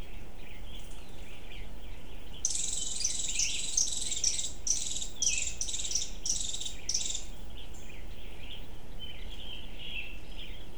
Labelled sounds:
Thorn-tailed Rayadito (Aphrastura spinicauda)
- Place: Estancilla, Valdivia, Chile
- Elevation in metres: 10
- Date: 2024-01-23 06:00